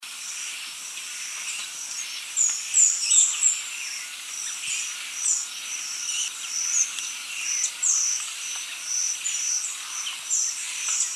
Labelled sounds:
Speckled Spinetail (Cranioleuca gutturata)
- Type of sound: call, song, calls
- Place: Rio Chandless, Parque Estadual Chandless, Manoel Urbano, Acre, Brazil
- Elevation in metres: 190
- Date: 2008-02-25 13:15